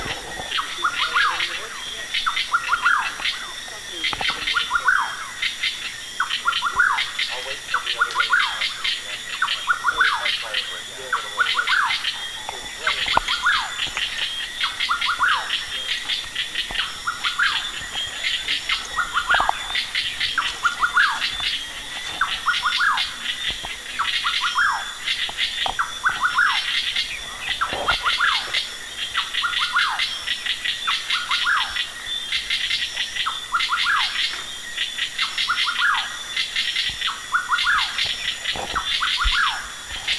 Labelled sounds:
Rufous Nightjar (Antrostomus rufus)
- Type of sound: song
- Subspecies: otiosus
- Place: Ravine la Chaloupe, near Des Barra, St. Lucia, St Lucia
- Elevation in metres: 220
- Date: 1994-04-23
- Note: Responding to playback. Human voices and cicada in background